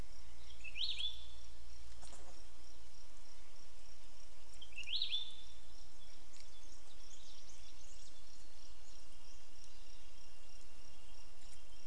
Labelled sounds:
Weebill (Smicrornis brevirostris)
- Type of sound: song
- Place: NBF03, Kakadu, West Arnhem Shire, Northern Territory, Australia
- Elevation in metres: 50
- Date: 2018-04-17 6:50
- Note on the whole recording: Quite clear song